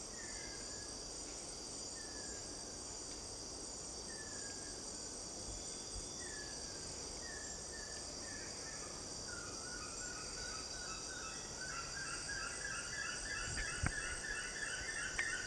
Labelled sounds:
Black-fronted Nunbird (Monasa nigrifrons)
- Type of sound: song
- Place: Rio Branco, Rio Branco, Acre, Brazil
- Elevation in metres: 160
- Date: 2014-08-15 16:29